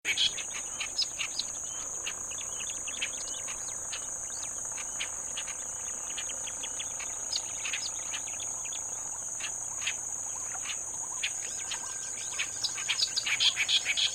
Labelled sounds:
Clamorous Reed Warbler (Acrocephalus stentoreus)
- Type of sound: call, song
- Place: Luzon; Pampanga Province, Candaba Swamp, Philippines
- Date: 2010-04-10
- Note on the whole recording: Previously published on AVoCet as AV10844 Certainty: 100%. ID determined by: not specifically indicated; recordist normally sees birds recorded and indicates if any question. GPS: recordist's estimate